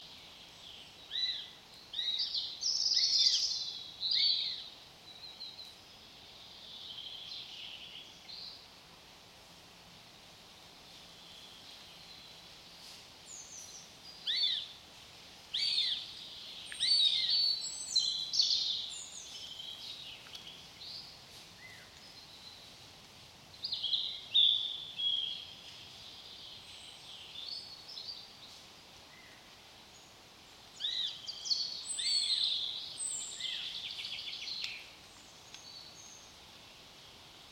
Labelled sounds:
Northern Goshawk (Accipiter gentilis)
- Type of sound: begging call
- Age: juvenile
- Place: Poitiers, Vienne, Nouvelle-Aquitaine, France
- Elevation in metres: 110
- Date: 2018-06-18 09:00
- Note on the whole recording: Calls from a young aged approximately 4 weeks (the youngest of a clutch of 4 young). The location is deliberately incorrect